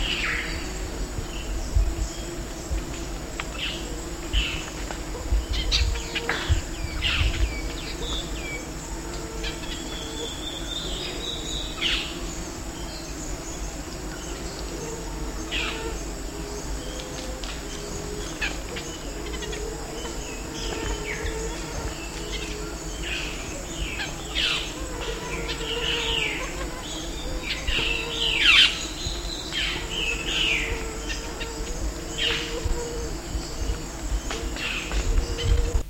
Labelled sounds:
Golden-bellied White-eye (Zosterops uropygialis)
- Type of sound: call